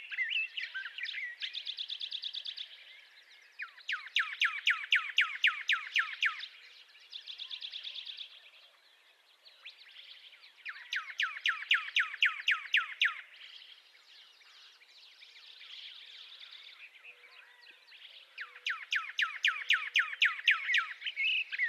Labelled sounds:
Pyrrhuloxia (Cardinalis sinuatus)
- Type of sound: song